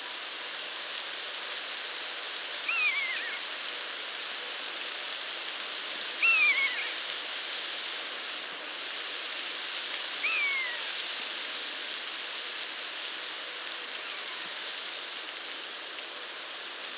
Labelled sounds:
Common Buzzard (Buteo buteo)
- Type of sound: call